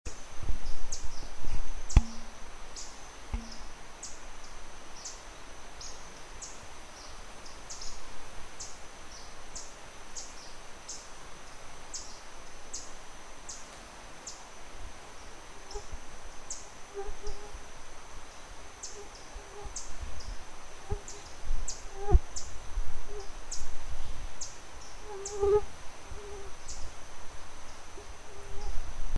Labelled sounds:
American Redstart (Setophaga ruticilla)
- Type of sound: call
- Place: Bogota, Barrio Bosa, Colombia
- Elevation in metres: 2300
- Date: 2016-10-20 07:00